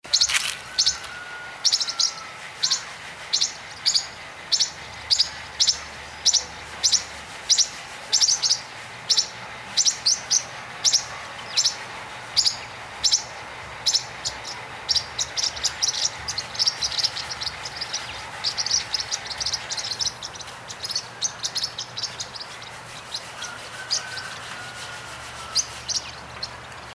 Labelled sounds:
Pacific Parrotlet (Forpus coelestis)
- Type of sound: call
- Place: Ayampe River Delta, Manabí, Ecuador
- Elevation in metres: 0
- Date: 2017-12-02 14:30
- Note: A group of 5-10 birds calling from a tree in the middle of town, about 20ft from me